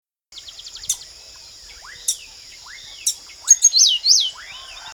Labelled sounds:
Prevost's Ground Sparrow (Melozone biarcuata)
- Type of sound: song
- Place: Sacranix mountain, Alta Verapaz, Guatemala
- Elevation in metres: 1300
- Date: 2004-05-01